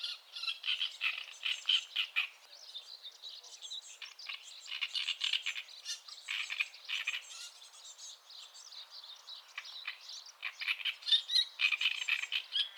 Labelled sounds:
Great Reed Warbler (Acrocephalus arundinaceus)
- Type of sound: song